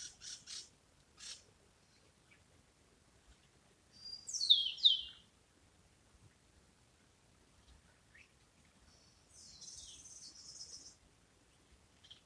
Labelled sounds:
Eastern Meadowlark (Sturnella magna)
- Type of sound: song